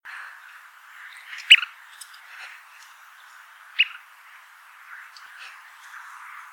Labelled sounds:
Kentish Plover (Charadrius alexandrinus)
- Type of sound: call
- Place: Hyères, Var, Provence-Alpes-Côte d'Azur, France
- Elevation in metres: 0
- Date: 2017-04-28 18:30